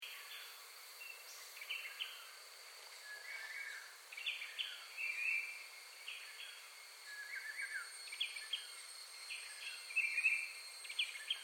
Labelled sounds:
White-breasted Wood Wren (Henicorhina leucosticta)
- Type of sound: call, song
- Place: Palenque, Chiapas, Mexico
- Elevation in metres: 60
- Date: 2013-08-20 11:00
- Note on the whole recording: Two birds singing... in the jungle